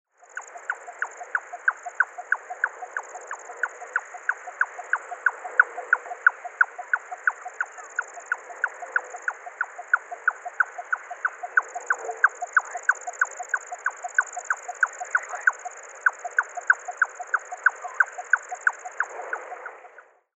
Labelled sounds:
Jungle Nightjar (Caprimulgus indicus)
- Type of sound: song
- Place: Bokkapuram area, The Nilgiris County, Tamil Nadu, India
- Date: 2017-04-17 19:00